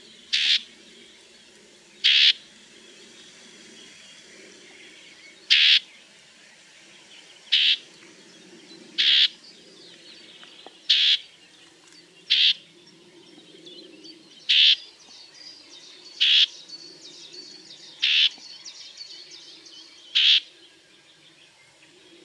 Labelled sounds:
Common Whitethroat (Curruca communis)